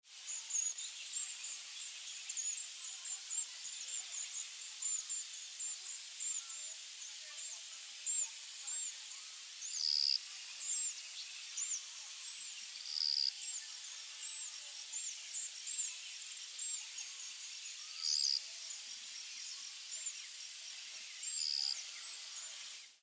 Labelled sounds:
Yellow-bellied Waxbill (Coccopygia quartinia)
- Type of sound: call
- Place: Rubanda, Kabale, Western Region, Uganda
- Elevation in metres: 2400
- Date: 2015-02-25 18:07
- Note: Two (or more?) individuals foraging in a dense bush. Habitat: garden, fields